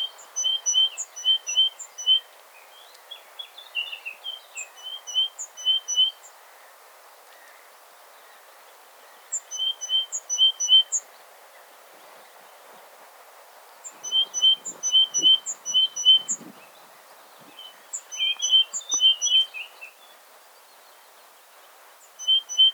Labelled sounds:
Great Tit (Parus major)
- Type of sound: call